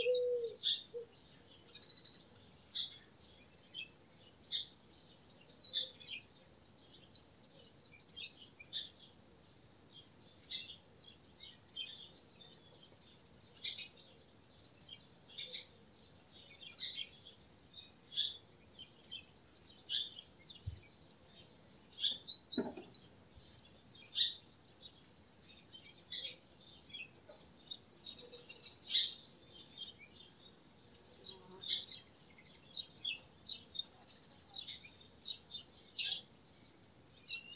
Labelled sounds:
House Sparrow (Passer domesticus)
- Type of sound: call